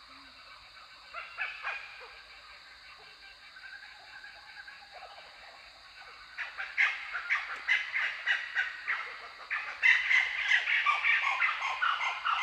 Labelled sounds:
Blue-winged Kookaburra (Dacelo leachii)
- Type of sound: song